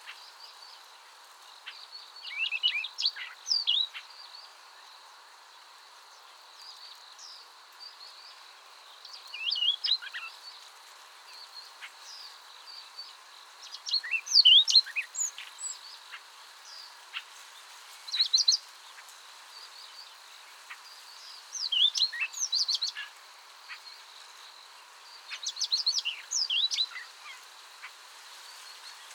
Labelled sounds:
Siberian Rubythroat (Calliope calliope)
- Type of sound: subsong